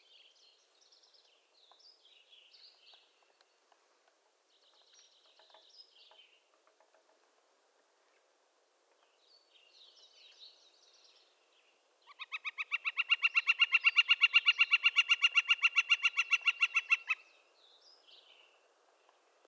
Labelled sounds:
Northern Flicker (Colaptes auratus)